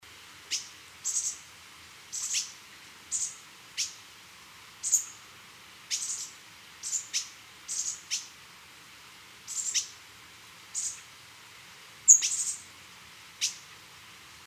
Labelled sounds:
Grey-throated Warbling Finch (Microspingus cabanisi)
- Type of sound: call
- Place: Estrada da Graciosa, Paraná state, Brazil
- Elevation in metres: 850
- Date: 2002-07-03 10:27